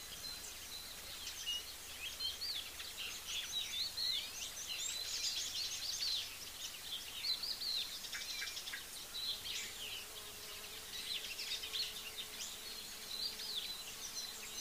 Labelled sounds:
Common Linnet (Linaria cannabina)